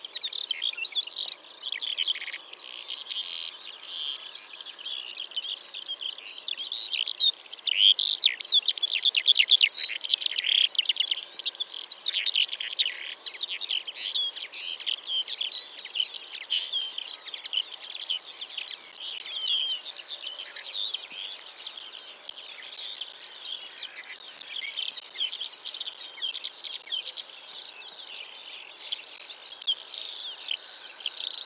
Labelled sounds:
Calandra Lark (Melanocorypha calandra)
- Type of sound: song, song in flight
- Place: Saint-Martin-de-Crau, Bouches-du-Rhône, Provence-Alpes-Côte d'Azur, France
- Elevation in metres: 20
- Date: 2018-04-14 08:00